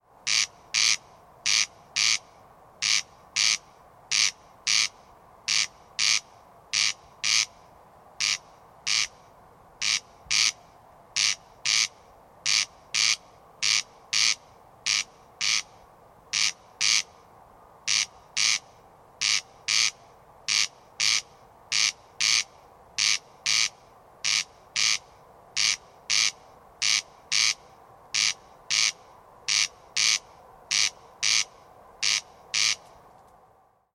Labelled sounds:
Corn Crake (Crex crex)
- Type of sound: song
- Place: Berlin, Berlin, Germany
- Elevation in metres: 70
- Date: 2015-06-01 00:00